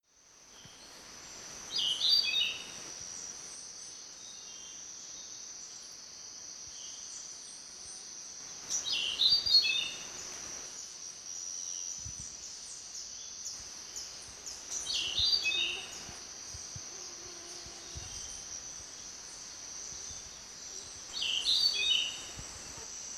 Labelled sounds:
Black-headed Nightingale-Thrush (Catharus mexicanus)
- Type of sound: call
- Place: Reserva El Copal, Cartago, Costa Rica
- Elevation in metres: 1000
- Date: 2019-07-08 10:30